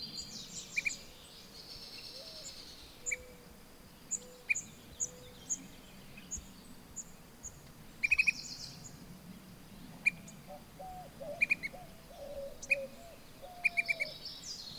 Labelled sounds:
Ash-throated Flycatcher (Myiarchus cinerascens)
- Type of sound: call